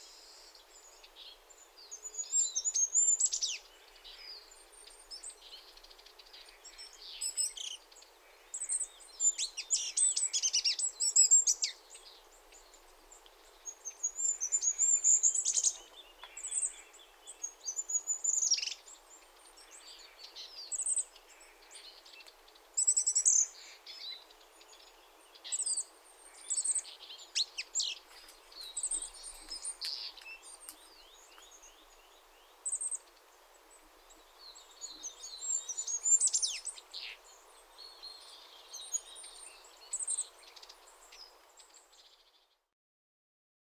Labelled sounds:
Goldcrest (Regulus regulus)